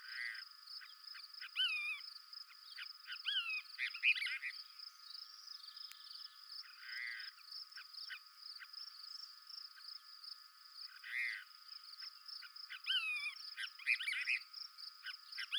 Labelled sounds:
Cassin's Kingbird (Tyrannus vociferans)